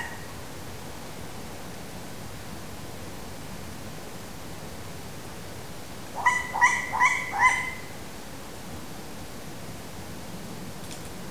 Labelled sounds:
Long-eared Owl (Asio otus)
- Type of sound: call